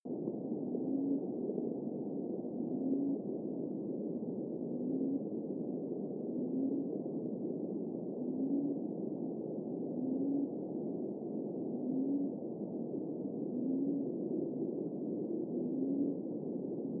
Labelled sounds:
Lemon Dove (Columba larvata)
- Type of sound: call
- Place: Amahlathi Local Municipality, Amatole, Eastern Cape, South Africa
- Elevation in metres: 1100
- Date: 2019-05-04 18:00
- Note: Very soft deep call of the Lemon Dove recorded in the Kologha forest near Stutterheim in the late evening in still calm weather. The call has been amplified and low pass filter used to isolate the soft low call